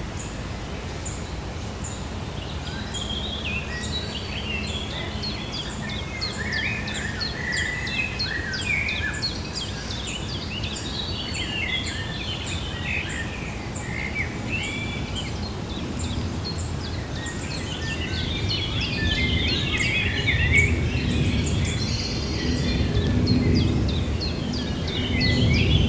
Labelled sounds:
Song Thrush (Turdus philomelos)
- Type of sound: call